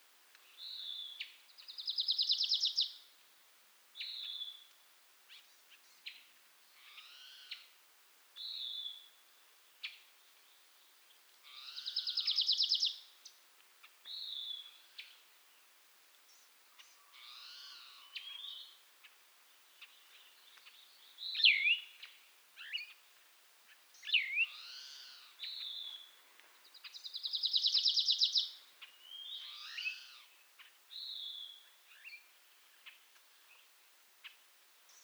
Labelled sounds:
Grace's Warbler (Setophaga graciae)